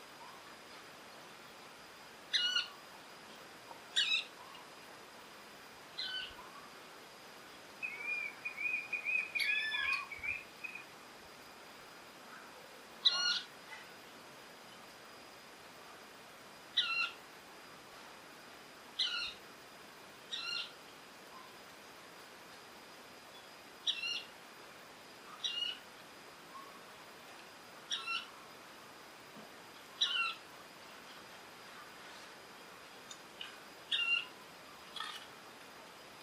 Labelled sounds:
Narrow-billed Woodcreeper (Lepidocolaptes angustirostris)